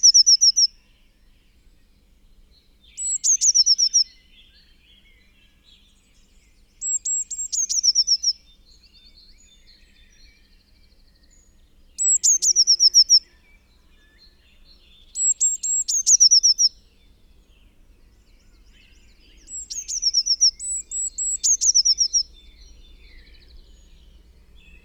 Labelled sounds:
Eurasian Blue Tit (Cyanistes caeruleus)
- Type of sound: song